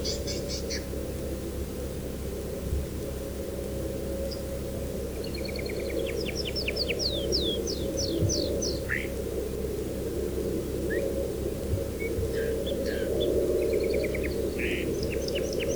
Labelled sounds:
Marsh Warbler (Acrocephalus palustris)